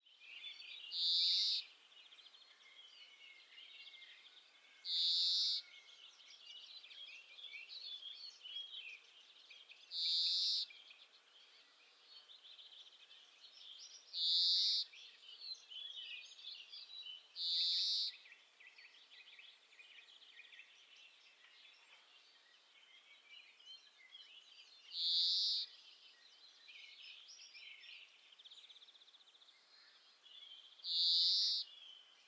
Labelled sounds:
European Greenfinch (Chloris chloris)
- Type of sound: song
- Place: Sobibór, włodawski, lubelskie, Poland
- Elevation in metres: 170
- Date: 2023-04-20 07:00
- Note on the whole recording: village, train station